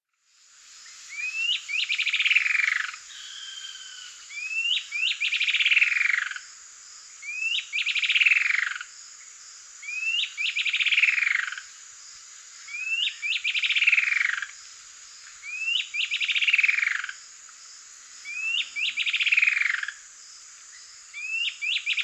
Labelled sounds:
Bluish-slate Antshrike (Thamnomanes schistogynus)
- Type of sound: song
- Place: Manu Amazonia Lodge, Cuzco, Peru
- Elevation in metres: 200
- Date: 2009-07-21 09:30
- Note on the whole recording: ID certainty 100%. (Archiv. tape 542 side A track 70 seq. A)